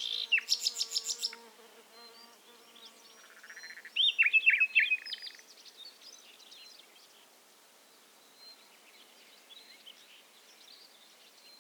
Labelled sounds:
Common Nightingale (Luscinia megarhynchos)
- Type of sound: song